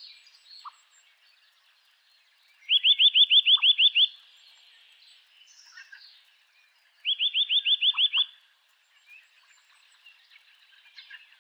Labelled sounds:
Eurasian Nuthatch (Sitta europaea)
- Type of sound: song